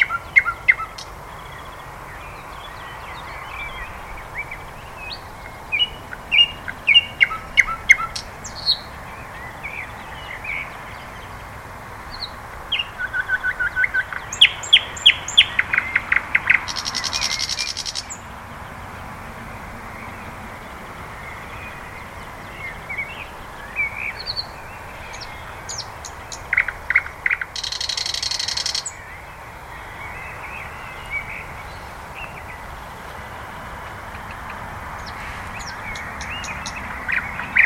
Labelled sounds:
Thrush Nightingale (Luscinia luscinia)
- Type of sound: song